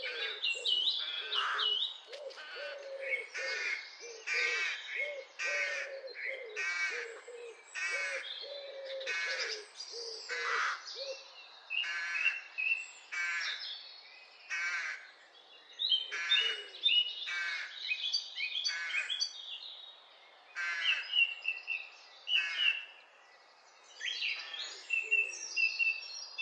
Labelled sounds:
Rook (Corvus frugilegus)
- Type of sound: call